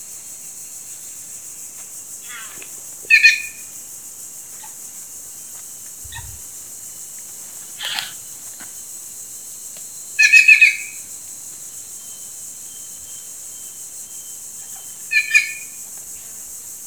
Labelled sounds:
Black-chested Jay (Cyanocorax affinis)
- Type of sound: song
- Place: El Paujil ProAves Reserve, Santander, Colombia
- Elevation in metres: 190
- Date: 2019-08-10 10:41